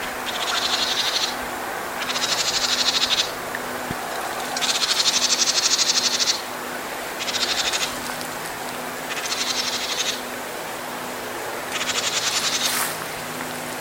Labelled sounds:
House Wren (Troglodytes aedon)
- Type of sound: call
- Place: Mayo, Lafayette County, Florida, United States
- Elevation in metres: 10
- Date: 2018-11-10 09:30
- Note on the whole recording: Overwintering House Wren issuing chatter call. Bird was in thick stand of Bidens alba along a fenceline. The file was amplified in Audacity but otherwise unfiltered